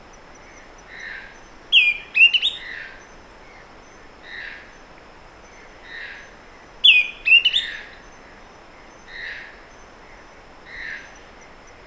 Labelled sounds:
Greenish Schiffornis (Schiffornis virescens)
- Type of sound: song